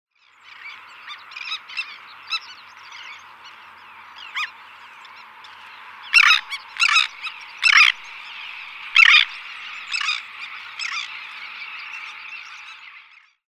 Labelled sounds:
Elegant Tern (Thalasseus elegans)
- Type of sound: flight call
- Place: Bolsa Chica Ecological Preserve, Huntington Beach, Orange County, California, United States
- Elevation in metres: 0
- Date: 2015-04-07 07:58
- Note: a few Elegant Terns flying to colony from ocean